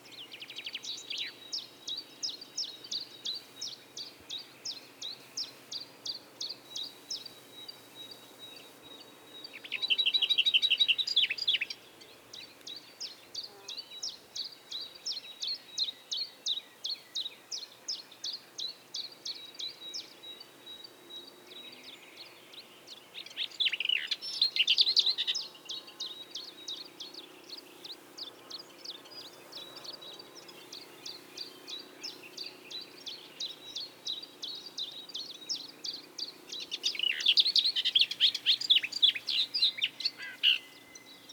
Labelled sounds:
Hume's Whitethroat (Curruca althaea)
- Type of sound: song